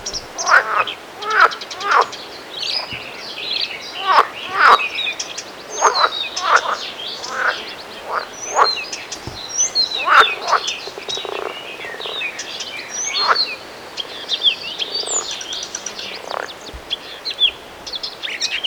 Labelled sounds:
Blyth's Reed Warbler (Acrocephalus dumetorum)
- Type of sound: song